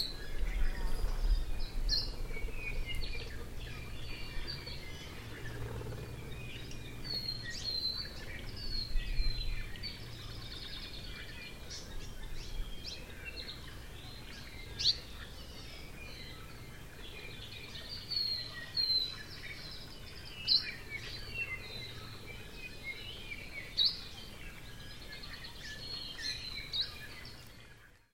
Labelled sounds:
Hawaii Akepa (Loxops coccineus)
- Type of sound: call